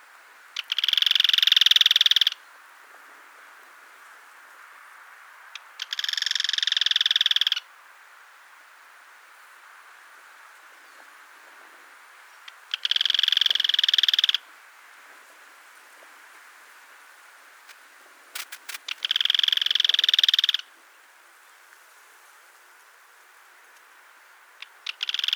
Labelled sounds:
Yellow-chinned Spinetail (Certhiaxis cinnamomeus)
- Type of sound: song